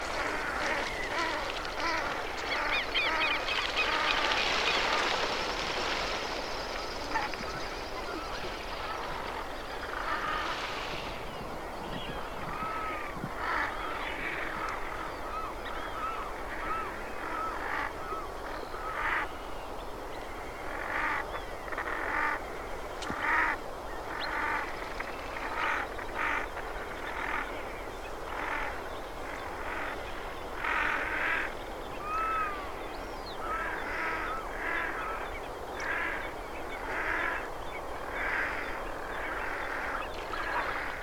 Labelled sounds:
Rosy-billed Pochard (Netta peposaca)
- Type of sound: call
- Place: Taim area, Rio Grande do Sul, Brazil
- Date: 2005-08-07 11:30
- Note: ID certainty 100%. (Archiv. tape 381 side B track 32 seq. A)